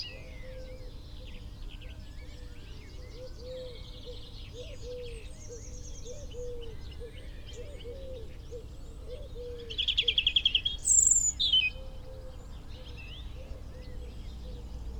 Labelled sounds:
European Robin (Erithacus rubecula)
- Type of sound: song